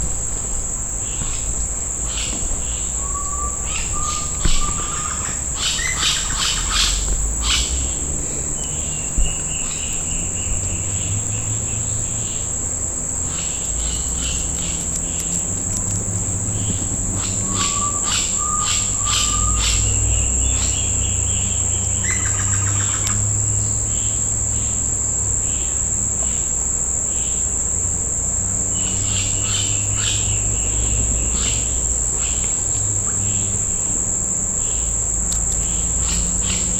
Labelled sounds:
Rufous-headed Woodpecker (Celeus spectabilis)
- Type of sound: call, song
- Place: Sajta, Cochabamba, Bolivia
- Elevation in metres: 250
- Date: 2006-07-28 12:30
- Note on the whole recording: Habitat: riverine Guadua bamboo. Weather: Clear, humid. Perch height: 20m. Distance to observer: 20m. Id-ed by: Voice+Sight. Sex of main vocalizer: ?. Number vocalizing: 4